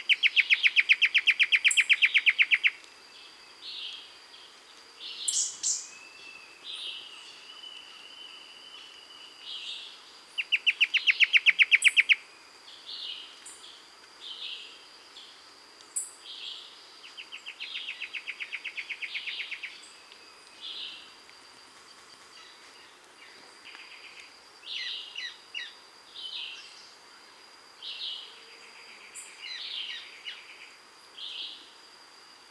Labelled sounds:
Black-hooded Antwren (Formicivora erythronotos)